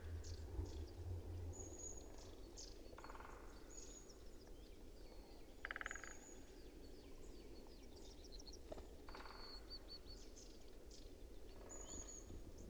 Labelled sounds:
Great Spotted Woodpecker (Dendrocopos major)
- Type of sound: drumming